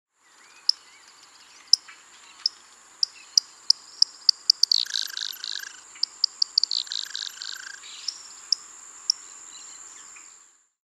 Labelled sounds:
Fork-tailed Flycatcher (Tyrannus savana)
- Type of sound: display flight
- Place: Las Lajas, Panama
- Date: 2015-02-27 17:00